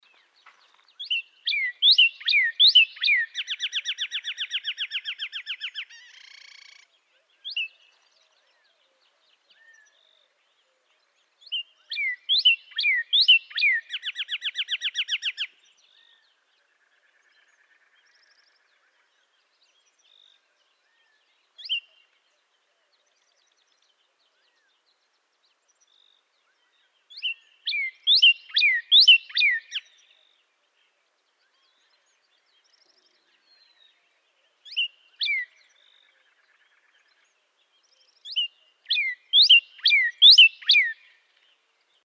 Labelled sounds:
Northern Cardinal (Cardinalis cardinalis)
- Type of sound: song
- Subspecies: superbus
- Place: Portal, Arizona, United States
- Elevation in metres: 1400
- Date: 2015-05-14 18:30
- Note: perched on top of a tall mesquite, in evening after a shower; first song concludes with the long, purring trill